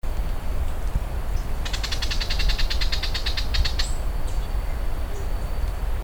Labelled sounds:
Buff-breasted Wren (Cantorchilus leucotis)
- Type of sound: call
- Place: Araraquara, São Paulo, Brazil
- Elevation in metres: 600
- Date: 2011-06-21 07:00
- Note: FNJV 29528 - Casa da Floresta